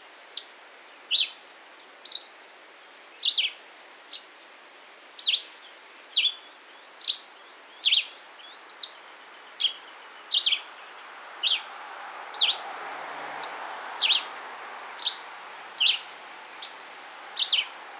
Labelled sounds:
Yellow-green Vireo (Vireo flavoviridis)
- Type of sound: song